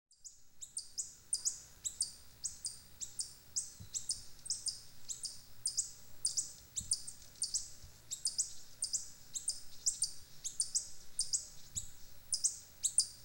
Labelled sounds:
Mexican Violetear (Colibri thalassinus)
- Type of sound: song
- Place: Parque El Boqueron, El Salvador
- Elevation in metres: 1800
- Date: 2016-09-09 12:00